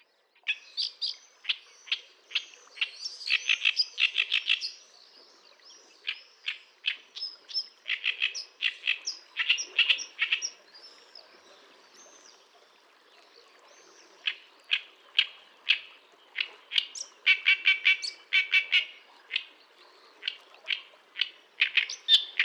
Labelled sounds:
Oriental Reed Warbler (Acrocephalus orientalis)
- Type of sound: song
- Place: Choibalsan, Kherlen, Dornod, Mongolia
- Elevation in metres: 750
- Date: 2005-06-23 08:30